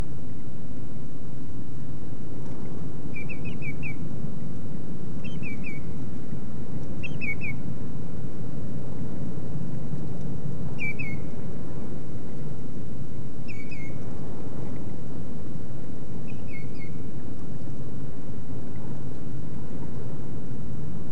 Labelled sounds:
Common Greenshank (Tringa nebularia)
- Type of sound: nocturnal flight call
- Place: Tacumshane, Wexford, County Wexford, Ireland
- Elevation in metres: 0
- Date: 2022-01-07 00:00